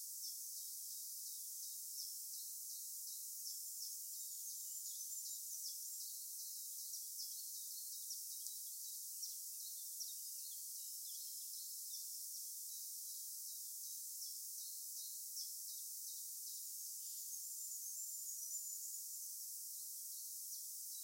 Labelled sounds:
Goldcrest (Regulus regulus)
- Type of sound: song